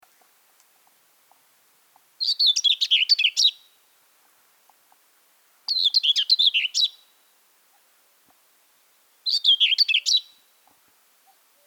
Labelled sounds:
Common Whitethroat (Curruca communis)
- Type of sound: song
- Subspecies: rubicola
- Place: Khustain Nuruu National Park, Argalant, Töv, Mongolia
- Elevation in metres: 1600
- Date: 2017-06-05 04:52